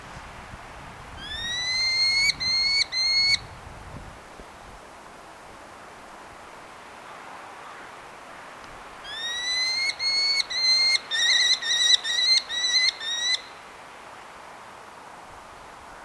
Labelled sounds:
Merlin (Falco columbarius)
- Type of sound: call
- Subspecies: richardsonii
- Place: Forest Vale Cementery, Helena, Lewis and Clark County, Montana, United States
- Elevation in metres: 1100
- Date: 2017-04-28 17:43
- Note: Recording amplified. High pass filter 6db. Pair calling and then copulating